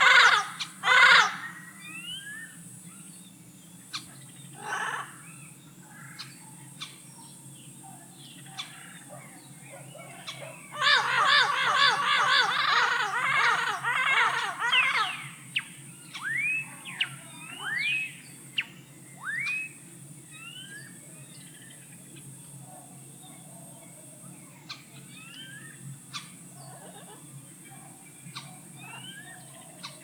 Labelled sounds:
Yellow-headed Amazon (Amazona oratrix)